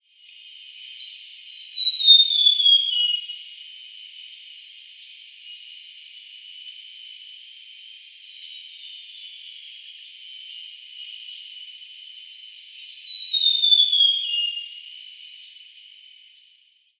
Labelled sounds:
Moustached Babbler (Malacopteron magnirostre)
- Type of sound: song
- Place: Besitang, Kabupaten Langkat, Sumatera Utara, Indonesia
- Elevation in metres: 90
- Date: 2017-04-28 14:06
- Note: Recording equipment: Marantz PMD-661 mkIII / Sennheiser ME 67 Recording modified with Audacity 2.2.0: - normalized (-0.50 dB) - high pass filter (2500 Hz / rolloff 48 dB) - low pass filter (4700 Hz / rolloff 48 dB) - fade in /fade out